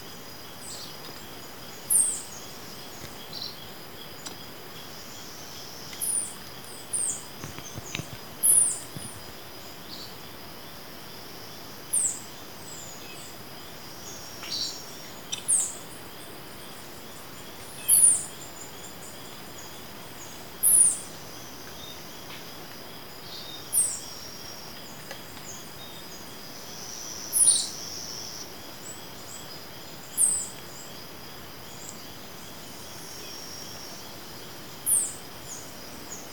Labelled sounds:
Golden Tanager (Tangara arthus)
- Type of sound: call, song
- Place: RNA Arrierito Antioqueño, Anorí, Antioquia, Colombia
- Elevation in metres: 1800
- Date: 2019-12-28 08:15